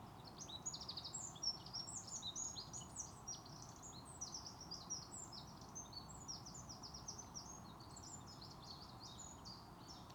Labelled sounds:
Eurasian Wren (Troglodytes troglodytes)
- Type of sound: subsong
- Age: juvenile
- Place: Hensies, Hainaut, Wallonie, Belgium
- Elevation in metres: 20
- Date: 2019-07-07 06:00
- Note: EM172 + ZOOM H5 (filtered -6 dB 500Hz)